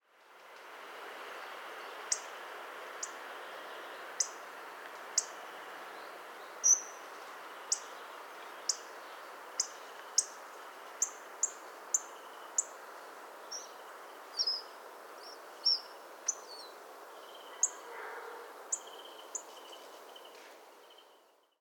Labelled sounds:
Hawfinch (Coccothraustes coccothraustes)
- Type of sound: call
- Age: adult
- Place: Lektorsstigen (near Stockholm), Stockholm Municipality, Stockholms län, Sweden
- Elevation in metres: 20
- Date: 2022-04-02 11:00
- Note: Calling from conifer overhead